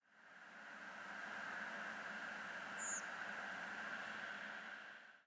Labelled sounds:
Redwing (Turdus iliacus)
- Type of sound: call, flight call
- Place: Tychy Hetmańska (near Tychy), Tychy, śląskie, Poland
- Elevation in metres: 260
- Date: 2019-10-17 21:01
- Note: Nocturnal recording in the city, high pass filter 3500 Hz 6 dB, ZOOM H1n